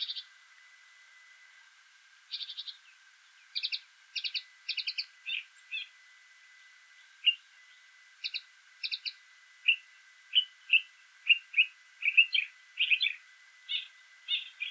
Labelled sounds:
Marsh Warbler (Acrocephalus palustris)
- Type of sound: song